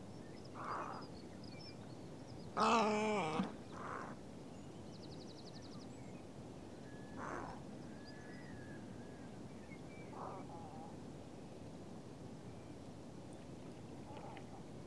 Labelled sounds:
Little Egret (Egretta garzetta)
- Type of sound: call